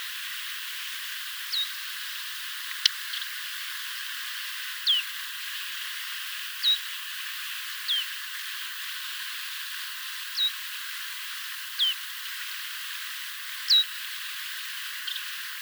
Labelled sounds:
Bolivian Blackbird (Oreopsar bolivianus)
- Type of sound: call